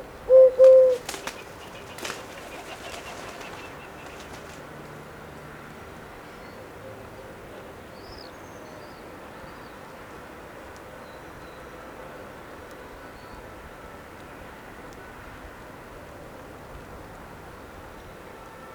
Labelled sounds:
Eurasian Collared Dove (Streptopelia decaocto)